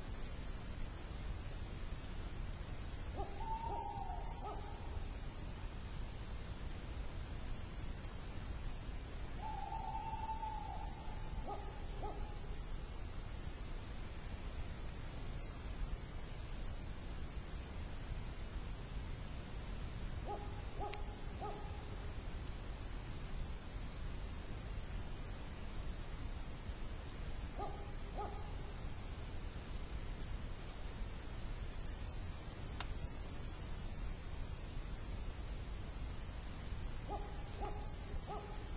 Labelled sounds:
Ural Owl (Strix uralensis)
- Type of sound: alarm call